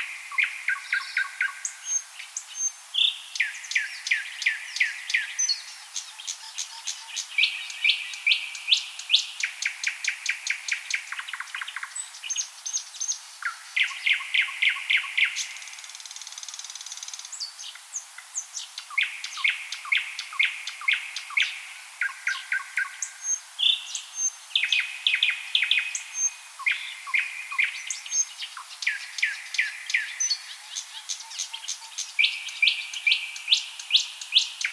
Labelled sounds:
Thrush Nightingale (Luscinia luscinia)
- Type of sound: song